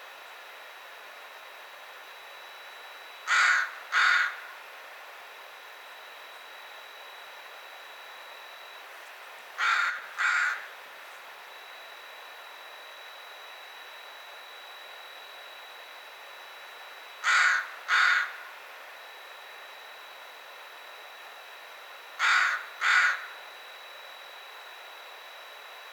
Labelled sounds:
American Crow (Corvus brachyrhynchos)
- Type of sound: call